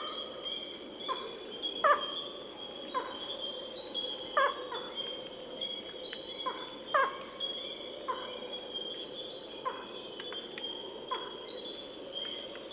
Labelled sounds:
Cryptic Forest Falcon (Micrastur mintoni)
- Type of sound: song